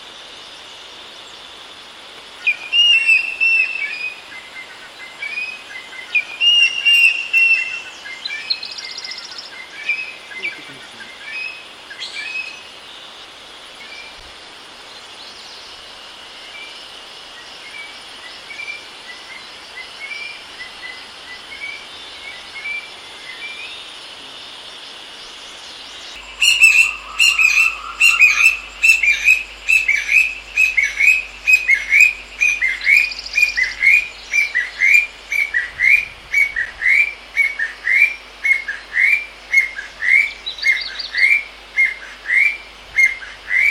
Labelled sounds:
Chinese Bamboo Partridge (Bambusicola thoracicus)
- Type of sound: call, song
- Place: Foping Nature Reserve, Qinling Mountains, Shaanxi, China
- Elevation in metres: 1600
- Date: 2015-05-28 11:00